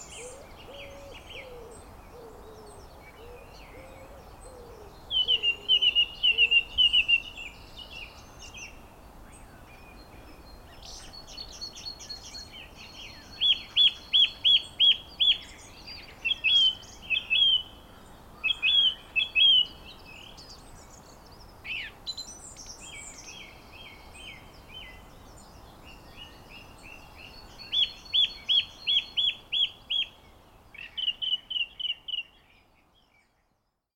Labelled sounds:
Song Thrush (Turdus philomelos)
- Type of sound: song